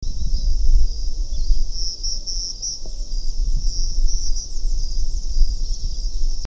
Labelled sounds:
Neotropical Palm Swift (Tachornis squamata)
- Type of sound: song
- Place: Palmeirante, Brazil
- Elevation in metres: 250
- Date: 2010-07-17 18:10